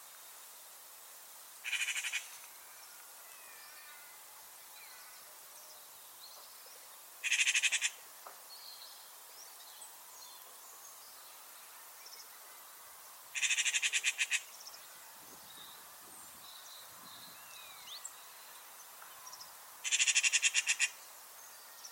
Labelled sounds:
Eurasian Magpie (Pica pica)
- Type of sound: call
- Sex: female, male
- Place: Colina do Sagrado Coração de Jesus, São Vicente, Braga, Portugal
- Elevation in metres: 240
- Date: 2022-02-23 11:17